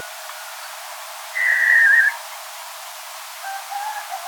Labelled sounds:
Western Barn Owl (Tyto alba)
- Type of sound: call
- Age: adult
- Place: City of Matlosana (near Klerksdorp), Southern DC, North West, South Africa
- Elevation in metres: 1400
- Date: 2021-10-10 05:00
- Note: Calling near rocky outcrop near large dam